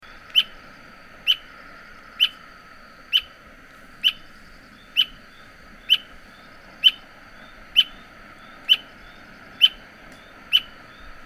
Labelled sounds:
Brasilia Tapaculo (Scytalopus novacapitalis)
- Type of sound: song
- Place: Casca d'Anta, Parque Nacional da Serra da Canastra, Minas Gerais, Brazil
- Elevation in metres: 850
- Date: 2015-12-19 08:00